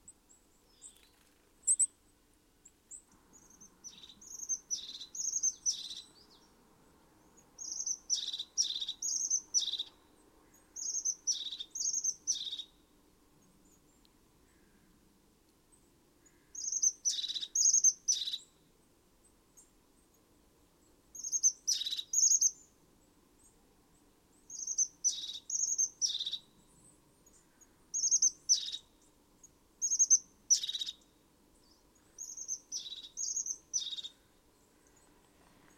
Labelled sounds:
European Crested Tit (Lophophanes cristatus)
- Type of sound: call